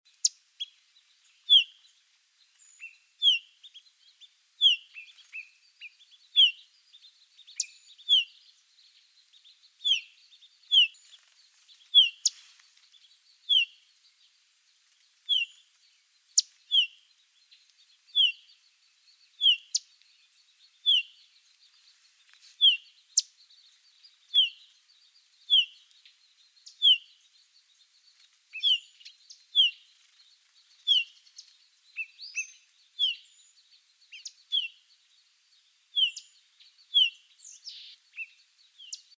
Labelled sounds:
Grace's Warbler (Setophaga graciae)
- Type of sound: call
- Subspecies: graciae
- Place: Crest Trail, Chiricahua Mountains, United States
- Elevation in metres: 2600
- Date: 2013-07-07 07:40